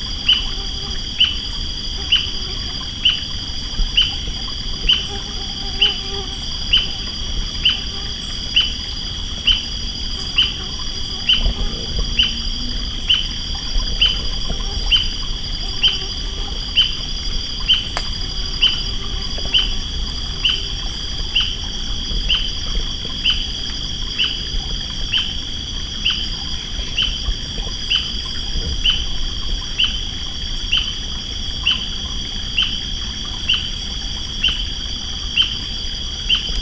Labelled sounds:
Brasilia Tapaculo (Scytalopus novacapitalis)
- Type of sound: song